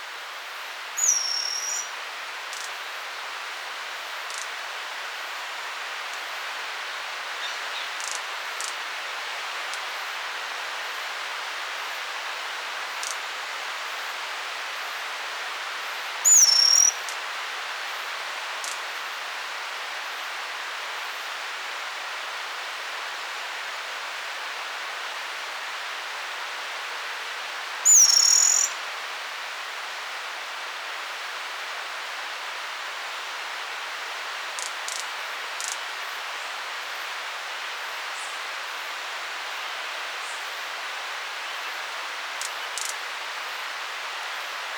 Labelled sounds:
Bronze-olive Pygmy Tyrant (Pseudotriccus pelzelni)
- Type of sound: song
- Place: Alto Bonito, Cañón del río Barbas, Vereda Cruces, Filandia, Quindío, Colombia
- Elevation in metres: 1850
- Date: 2008-01-14 08:25
- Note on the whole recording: ID accurancy: 100%. Habitat: Dense understory of low montane humid forest. Code: OHM021A_0328 Pseudotriccus pelzeni. Equipment: Marantz PMD 222 with Sennheiser ME 66, TDK 60 SA-II